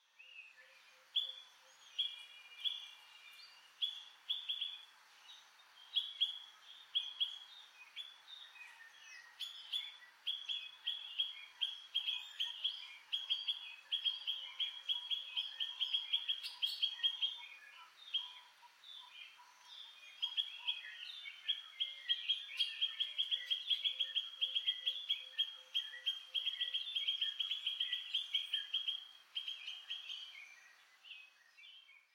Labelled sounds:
Superb Sunbird (Cinnyris superbus)
- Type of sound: call
- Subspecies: superbus
- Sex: female
- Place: TASOK grounds, Kinshasa, Congo (Democratic Republic)
- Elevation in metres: 340
- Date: 2016-02-06 07:30
- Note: Surprisingly vigorous calls by a single female-type bird feeding in a garden on the edge of a forest patch